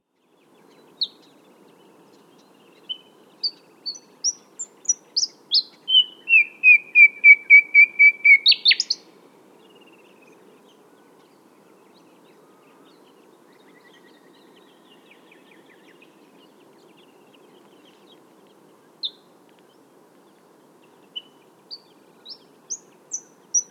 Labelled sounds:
Noisy Scrubbird (Atrichornis clamosus)
- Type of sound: song
- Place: Arpenteur Nature Reserve, Cheynes Beach, Western Australia, Australia
- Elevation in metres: 30
- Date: 2017-07-27 07:30